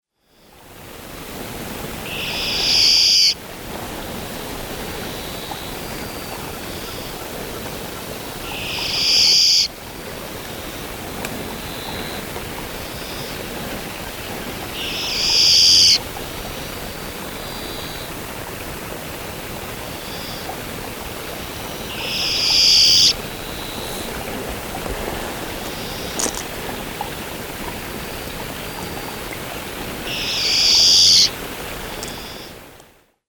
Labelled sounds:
Plumbeous Sierra Finch (Geospizopsis unicolor)
- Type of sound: song
- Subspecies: geospizopsis
- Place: Cotopaxi: Hacienda Yanahurco, Ecuador
- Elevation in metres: 3600